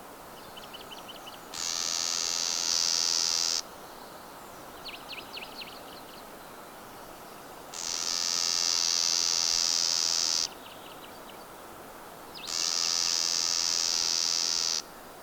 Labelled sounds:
Chinese Bush Warbler (Locustella tacsanowskia)
- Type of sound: song